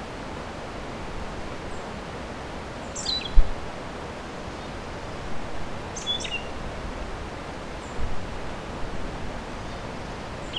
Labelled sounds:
Large-footed Finch (Pezopetes capitalis)
- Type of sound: song